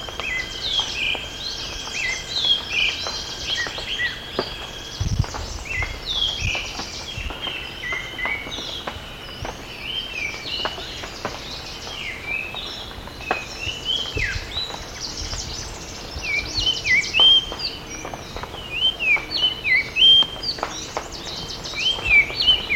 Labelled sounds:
Great Thrush (Turdus fuscater)